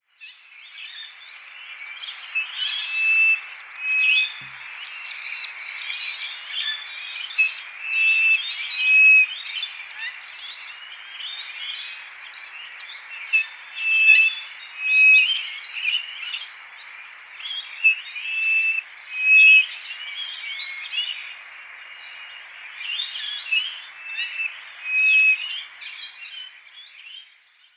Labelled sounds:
Little Grassbird (Poodytes gramineus)
- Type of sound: song
- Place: Globe Derby Park, City of Salisbury, South Australia, Australia
- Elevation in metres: 0
- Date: 2021-10-18 07:30